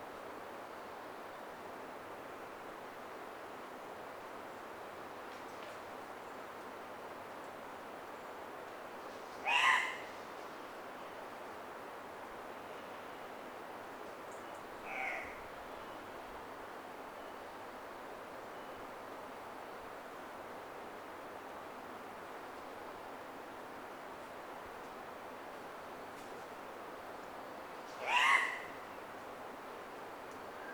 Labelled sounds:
Andean Cock-of-the-rock (Rupicola peruvianus)
- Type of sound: song